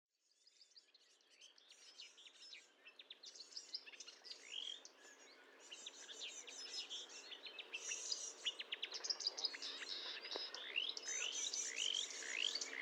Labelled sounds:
Marsh Warbler (Acrocephalus palustris)
- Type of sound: song
- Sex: male
- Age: adult
- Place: Fontaine-Française, Côte-d'Or, Bourgogne, France
- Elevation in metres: 220
- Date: 2022-06-01 11:00
- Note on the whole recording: Trouvé par Georges Bedrines. Enregistrement Nagra Seven et Telinga